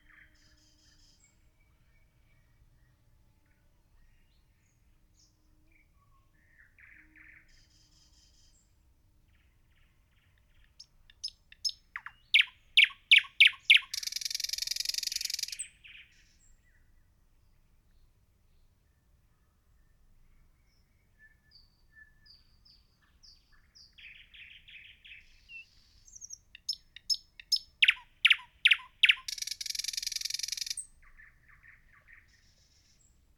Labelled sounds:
Thrush Nightingale (Luscinia luscinia)
- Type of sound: song